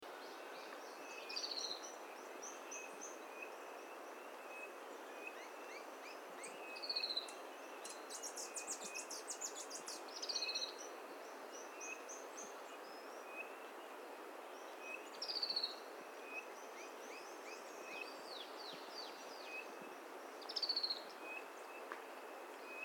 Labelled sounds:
Marcapata Spinetail (Cranioleuca marcapatae)
- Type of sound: call, song
- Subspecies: weskei
- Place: Puente Carrizales area, Satipo Road, Junin, Peru
- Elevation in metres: 3400
- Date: 2013-10-04 06:29
- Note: ID by Dan Lane. Hi all! From bamboo / second growth next to/in montane forest. I was thinking that this may be Unstreaked Tit-tyrant in the field but now I doubt that. Seems too loose, too clear -any idea? Cheers, Herman